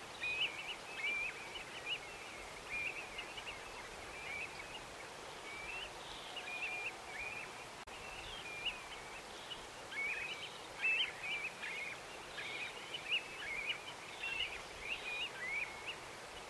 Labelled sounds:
Common Ringed Plover (Charadrius hiaticula)